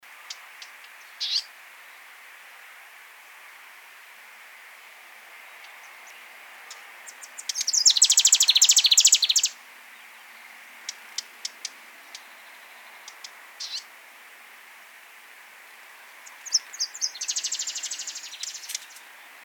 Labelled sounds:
Variable Sunbird (Cinnyris venustus)
- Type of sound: call, song
- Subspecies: falkensteini
- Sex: male
- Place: nr North end of Lake Elementaria, Nakuru County, Kenya
- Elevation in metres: 1900
- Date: 2018-11-27 15:39